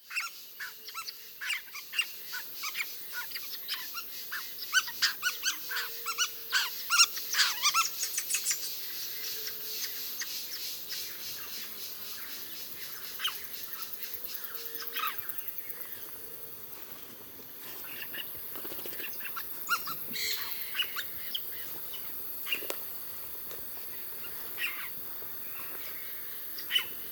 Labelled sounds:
White-fronted Woodpecker (Melanerpes cactorum)
- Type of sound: call
- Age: adult
- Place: Aquidauana, Mato Grosso do Sul, Brazil
- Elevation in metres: 140
- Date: 2023-11-25 10:00